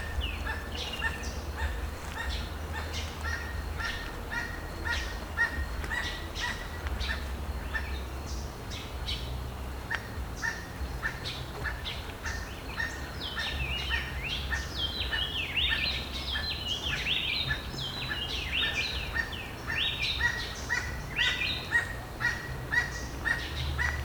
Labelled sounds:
White-throated Toucanet (Aulacorhynchus albivitta)
- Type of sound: call